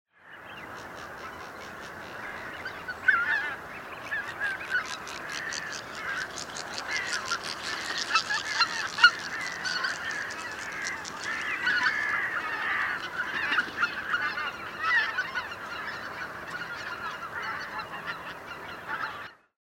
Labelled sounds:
Greater White-fronted Goose (Anser albifrons)
- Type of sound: wing noise
- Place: Uitkerkse polders, West-Vlaanderen, Belgium
- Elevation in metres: 0
- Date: 2020-11-10 07:50
- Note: Several groups circling and landing